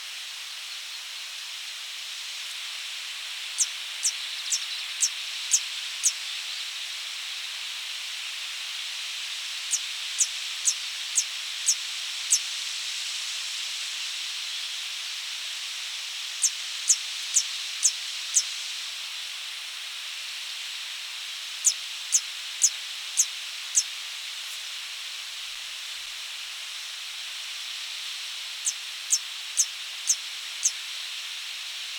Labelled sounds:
Sparkling Violetear (Colibri coruscans)
- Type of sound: song